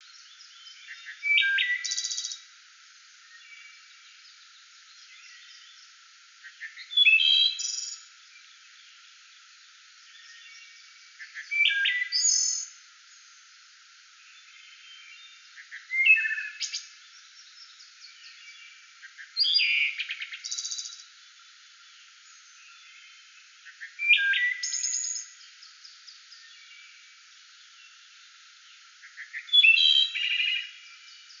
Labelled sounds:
Wood Thrush (Hylocichla mustelina)
- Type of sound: song
- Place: Westfield, Union County, New Jersey, United States
- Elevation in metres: 40
- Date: 2016-05-11 19:06